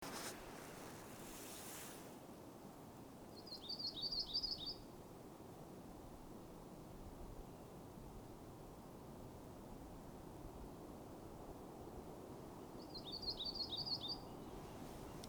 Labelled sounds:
Audubon's Warbler (Setophaga auduboni)
- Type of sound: song
- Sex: male
- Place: Rocky Mountain National Park (near Estes Park), Larimer, Colorado, United States
- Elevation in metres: 3150
- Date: 2015-05-24 06:00
- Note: Unusual song from a bird seen singing along Trail Ridge Rd. above Many Parks Curve